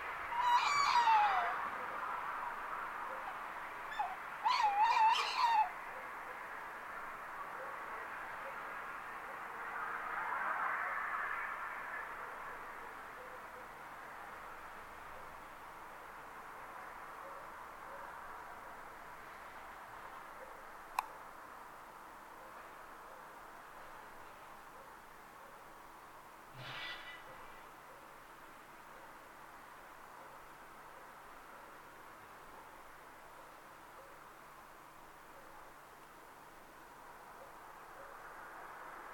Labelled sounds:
Tawny Owl (Strix aluco)
- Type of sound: subsong